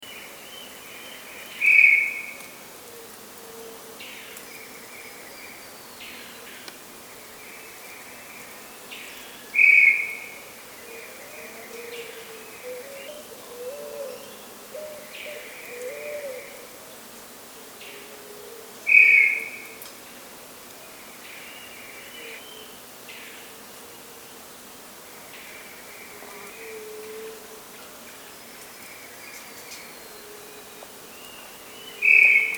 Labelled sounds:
Brown Tinamou (Crypturellus obsoletus)
- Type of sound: call
- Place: Parque Estadual Lago Azul, campo mourao, paraná, Brazil
- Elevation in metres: 630
- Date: 2012-09-01
- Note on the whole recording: Não avistada/unseen